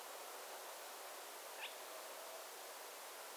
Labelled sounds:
Spotted Crake (Porzana porzana)
- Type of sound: nocturnal flight call
- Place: Otegem, Belgium
- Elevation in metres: 30
- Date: 2023-06-08 01:43